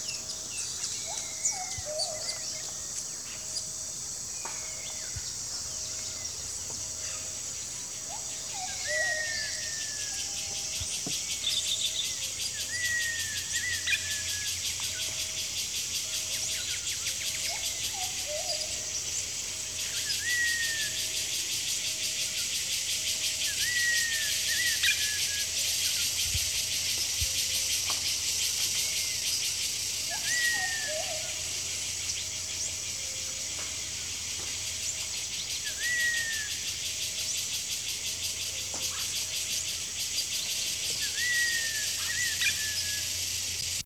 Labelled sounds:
Cinnamon Attila (Attila cinnamomeus)
- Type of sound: song?